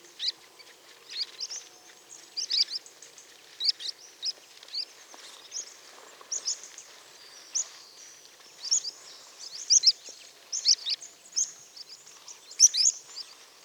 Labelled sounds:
Water Pipit (Anthus spinoletta)
- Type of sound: flight call